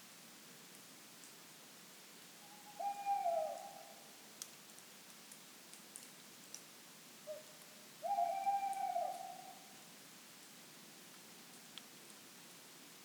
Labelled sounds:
Tawny Owl (Strix aluco)
- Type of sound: song